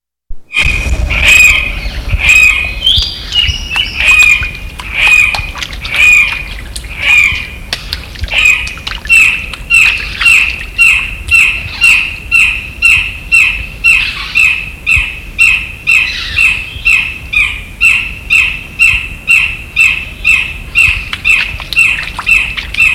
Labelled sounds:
Pohnpei Kingfisher (Todiramphus reichenbachii)
- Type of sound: song
- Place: near Enipein, Pohnpei, Federated States of Micronesia, Micronesia
- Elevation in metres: 400